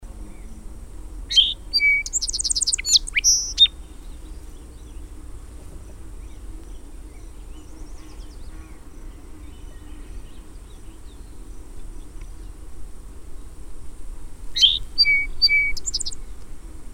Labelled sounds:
Song Sparrow (Melospiza melodia)
- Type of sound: song
- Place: Carman Valley, Sierra County, California, United States
- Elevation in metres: 1500
- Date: 2000-06-14 08:48
- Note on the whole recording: Further natural song by bird recorded in XC381568